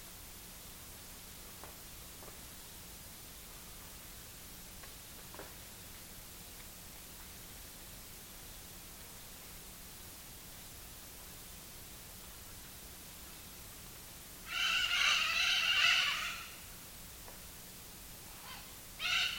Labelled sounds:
White-capped Parrot (Pionus seniloides)